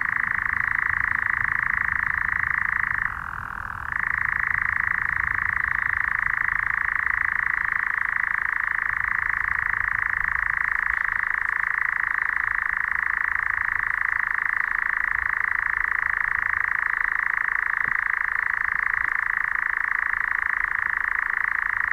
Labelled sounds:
European Nightjar (Caprimulgus europaeus)